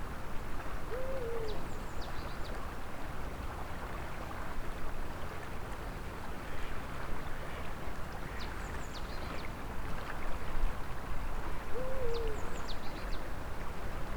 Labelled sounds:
Eurasian Eagle-Owl (Bubo bubo)
- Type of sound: song